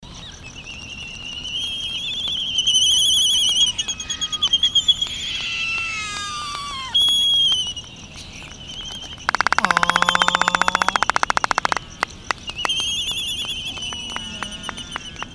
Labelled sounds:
Laysan Albatross (Phoebastria immutabilis)
- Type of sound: bill clappering, call, song
- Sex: female, male
- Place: Sand Island Midway Atoll, United States
- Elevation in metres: 10
- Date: 2012-03-14 04:40
- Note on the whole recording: Laysan albatross group dancing ... open mic with furry table tennis bat as a baffle ... one of five